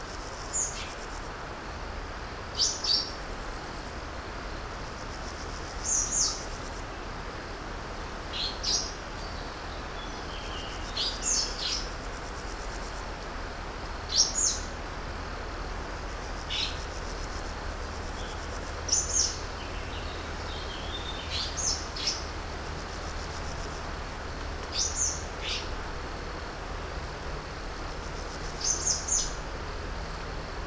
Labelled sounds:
Common Blackbird (Turdus merula)
- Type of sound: call, song
- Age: juvenile
- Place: Arrondissement de Vichy (near Le Breuil), Allier, Auvergne-Rhône-Alpes, France
- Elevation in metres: 320
- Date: 2022-07-15 15:30
- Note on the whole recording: Jeune de la première année en phase d'apprentissage, comme précisé par M. Bertrand Dallet